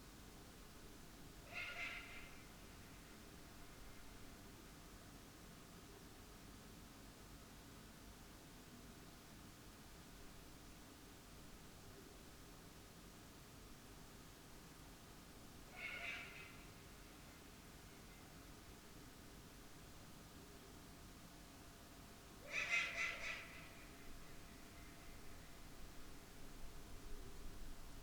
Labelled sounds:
Eurasian Eagle-Owl (Bubo bubo)
- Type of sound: flight call